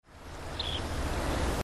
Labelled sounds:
Dunlin (Calidris alpina)
- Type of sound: call
- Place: Oak Bay, British Columbia, Canada
- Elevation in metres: 0
- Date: 2011-12-09 16:00